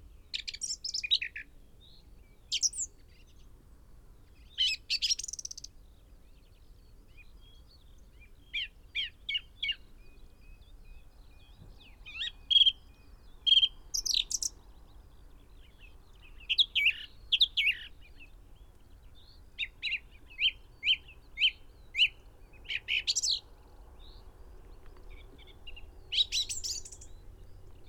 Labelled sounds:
Song Thrush (Turdus philomelos)
- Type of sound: song